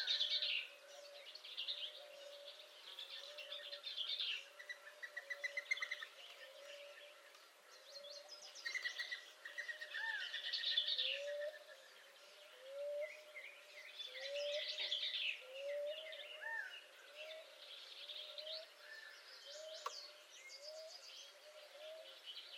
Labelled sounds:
Common Ground Dove (Columbina passerina)
- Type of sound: song